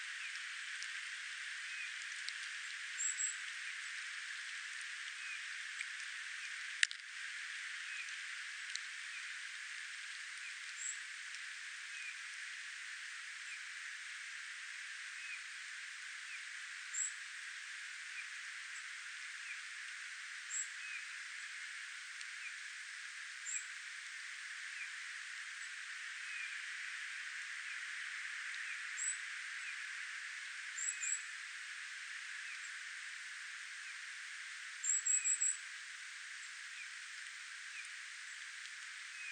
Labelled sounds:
Goldcrest (Regulus regulus)
- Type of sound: call